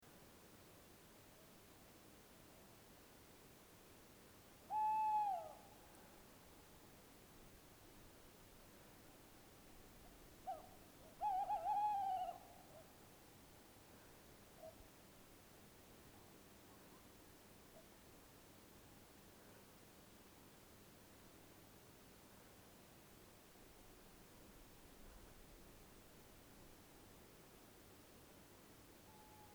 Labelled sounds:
Tawny Owl (Strix aluco)
- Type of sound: call
- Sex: male
- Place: Kaniv, Cherkassy region, Ukraine
- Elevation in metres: 220
- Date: 2015-04-03 05:17
- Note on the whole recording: Any filters don't using. Habitat: hornbeam forest on hills near the Dnieper river. Bird sings sittinng on single linden amidst glade